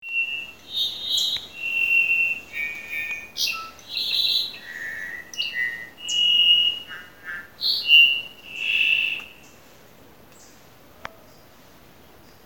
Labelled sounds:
Cuban Solitaire (Myadestes elisabeth)
- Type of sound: song
- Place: La Palma, Pinar del Río, Cuba
- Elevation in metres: 130
- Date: 2018-10-19 11:14